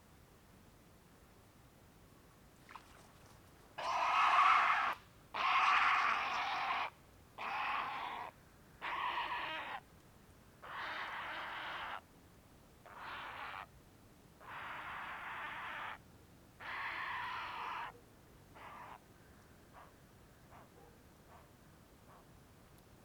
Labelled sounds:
Grey Heron (Ardea cinerea)
- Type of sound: nocturnal flight call
- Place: Gmina Rydzyna (near Dąbcze), leszczyński, Greater Poland Voivodeship, Poland
- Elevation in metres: 90
- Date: 2021-09-03 01:47
- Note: Small artificial water reservoir. Left recorder Zoom H1n. No edit